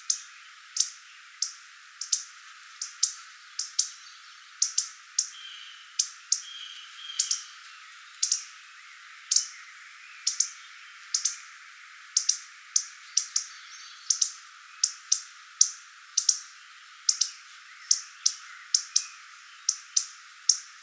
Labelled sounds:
Indigo Bunting (Passerina cyanea)
- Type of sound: call